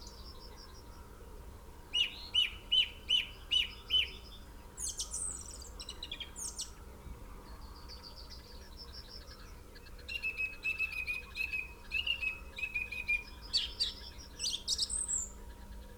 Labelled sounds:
Song Thrush (Turdus philomelos)
- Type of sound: song